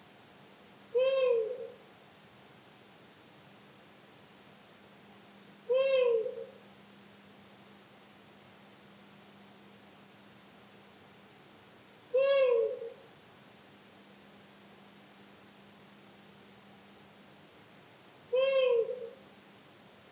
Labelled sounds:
Long-eared Owl (Asio otus)
- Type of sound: song